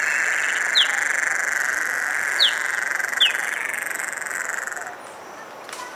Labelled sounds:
Double-toothed Barbet (Lybius bidentatus)
- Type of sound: call
- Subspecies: aequatorialis
- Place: Makerere University, Kampala, Central Region, Uganda
- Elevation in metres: 1200
- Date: 2013-02-26 06:30
- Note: I only caught the end of the vocalization